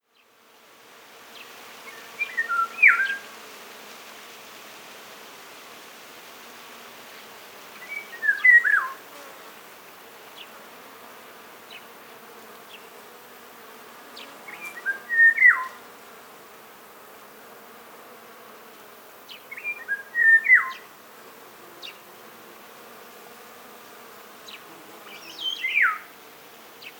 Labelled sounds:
Eurasian Golden Oriole (Oriolus oriolus)
- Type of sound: song
- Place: Gmina Krzywiń (near Krzywiń), kościański, wielkopolskie, Poland
- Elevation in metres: 70
- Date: 2021-08-10 09:15
- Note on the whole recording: Small forest, fields and meadows ecotone. ME 66, Tascam DR-100 MK III